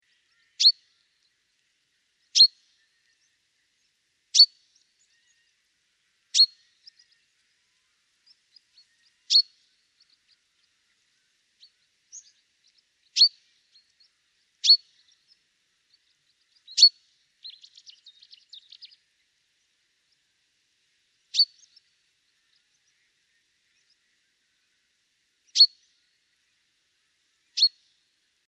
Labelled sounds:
Common Chaffinch (Fringilla coelebs)
- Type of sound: call
- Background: Cetti's Zanger)
- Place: Achterhaven Zeebrugge, West-Vlaanderen, Belgium
- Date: 2007-09-30 11:00